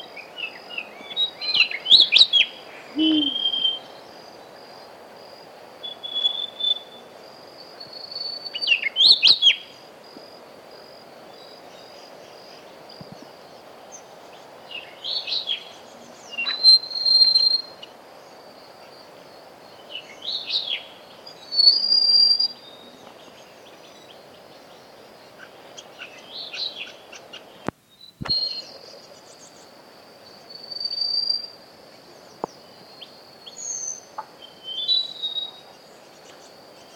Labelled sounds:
Mountain Tailorbird (Phyllergates cucullatus)
- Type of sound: song